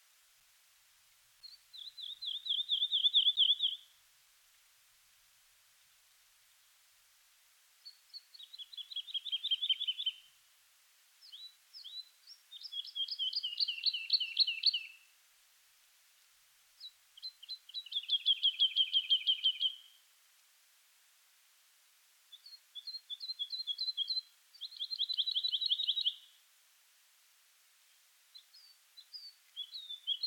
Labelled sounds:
Woodlark (Lullula arborea)
- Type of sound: song